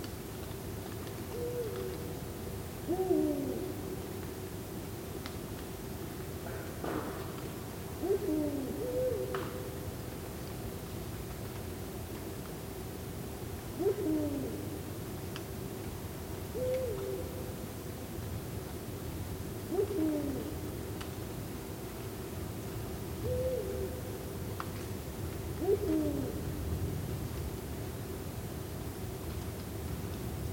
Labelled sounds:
Eurasian Eagle-Owl (Bubo bubo)
- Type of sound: song